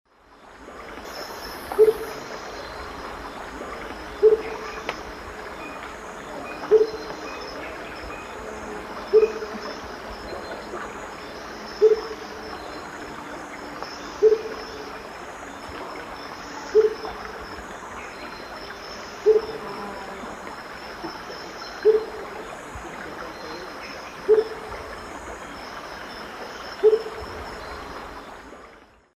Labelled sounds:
Rufous Motmot (Baryphthengus martii)
- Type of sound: song
- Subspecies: martii
- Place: Napo: 'Gareno (Guaponi) Lodge', Ecuador
- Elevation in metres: 480